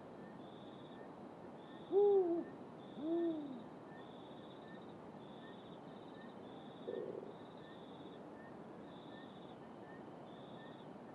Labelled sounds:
Spotted Eagle-Owl (Bubo africanus)
- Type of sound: song